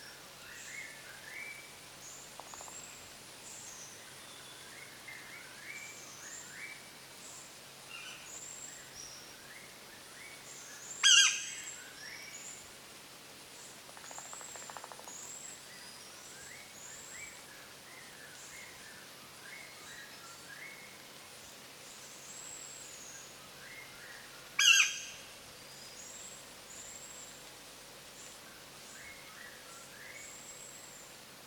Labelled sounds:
Greater Yellownape (Chrysophlegma flavinucha)
- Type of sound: call